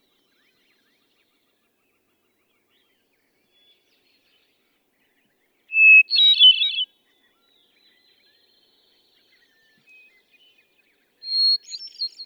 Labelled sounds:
Hermit Thrush (Catharus guttatus)
- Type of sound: song